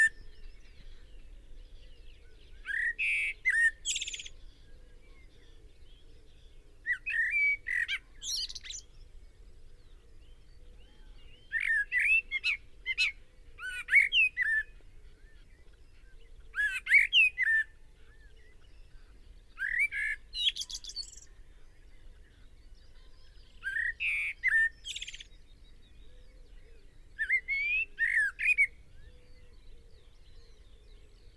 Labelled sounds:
Common Blackbird (Turdus merula)
- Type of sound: song
- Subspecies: merula
- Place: Ryedale District, (near Helperthorpe), North Yorkshire, England, United Kingdom
- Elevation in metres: 80
- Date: 2019-03-21 05:30